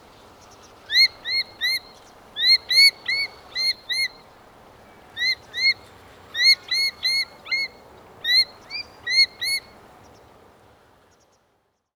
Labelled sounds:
Little Grebe (Tachybaptus ruficollis)